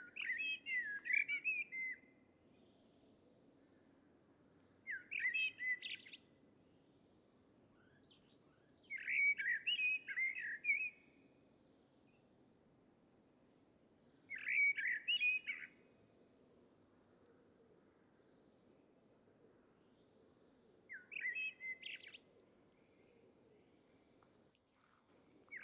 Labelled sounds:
Common Blackbird (Turdus merula)
- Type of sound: song